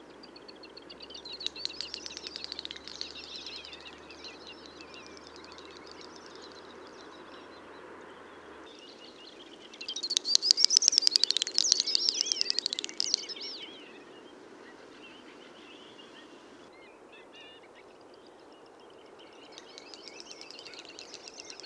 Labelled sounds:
Great Snipe (Gallinago media)
- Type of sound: display